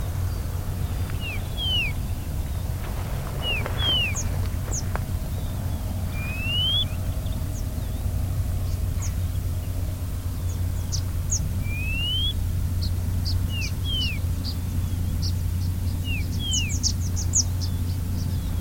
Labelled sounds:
Short-clawed Lark (Certhilauda chuana)
- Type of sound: call
- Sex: male
- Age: adult
- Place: Polokwane Local Municipality (near Polokwane), Central, Limpopo, South Africa
- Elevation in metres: 1400
- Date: 2006-03-07 07:30
- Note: A male calling the contact call from a termite mound in Vachellia savannah